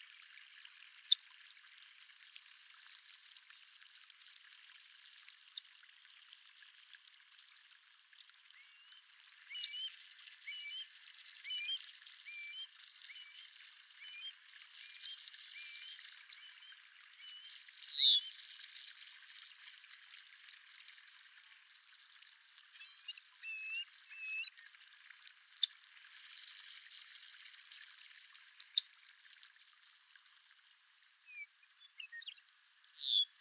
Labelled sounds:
Red-winged Blackbird (Agelaius phoeniceus)